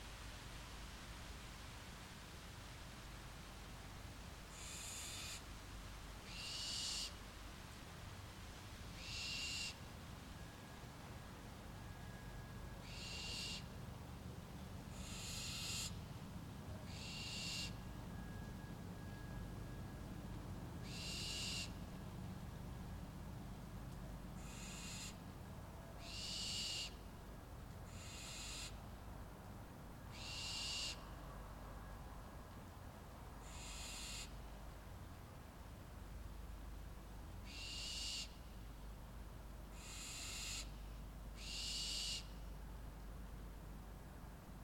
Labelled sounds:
Western Barn Owl (Tyto alba)
- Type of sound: begging call